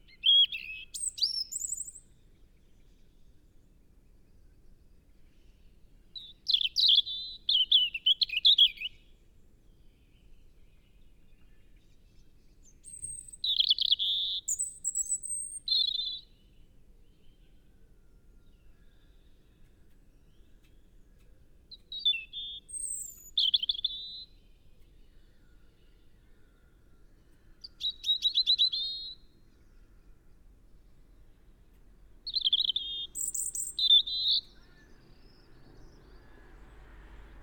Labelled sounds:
European Robin (Erithacus rubecula)
- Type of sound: song